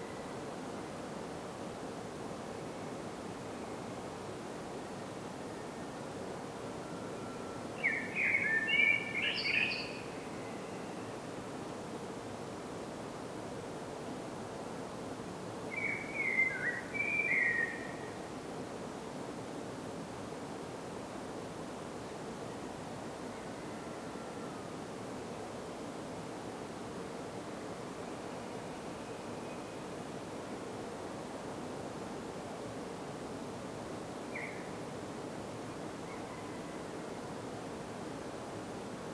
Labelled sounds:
Common Blackbird (Turdus merula)
- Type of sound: song